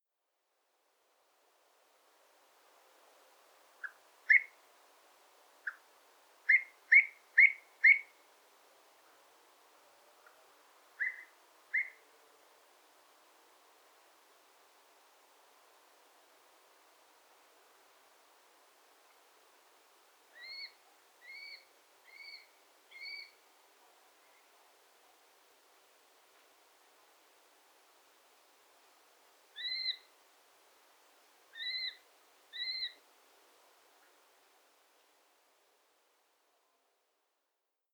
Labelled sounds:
Pied Avocet (Recurvirostra avosetta)
- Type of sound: flight call
- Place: Arnhem, Arnhem, Gelderland, Netherlands
- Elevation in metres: 10
- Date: 2017-04-03 23:27